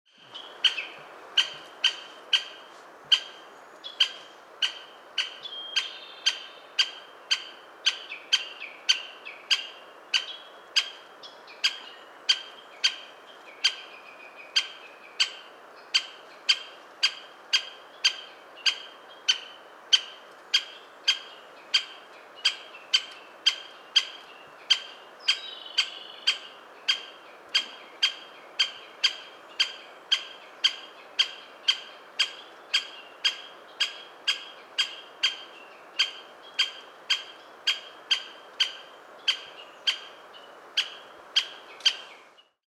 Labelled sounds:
White-backed Woodpecker (Dendrocopos leucotos)
- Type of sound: call
- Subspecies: subcirris
- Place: Oketo Lake forest, Hokkaido, Japan
- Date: 2015-06-01 16:30